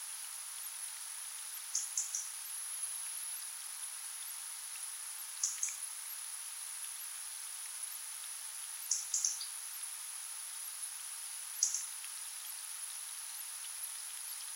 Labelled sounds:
European Robin (Erithacus rubecula)